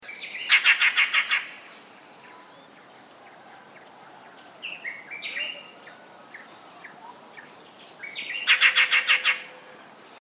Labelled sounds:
Sickle-billed Vanga (Falculea palliata)
- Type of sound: call
- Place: Ifaty, Moosa park, Madagascar
- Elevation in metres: 10
- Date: 2019-08-05